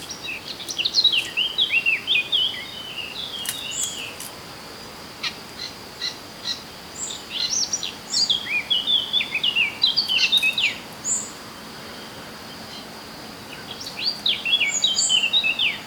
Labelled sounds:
Hawfinch (Coccothraustes coccothraustes)
- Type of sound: call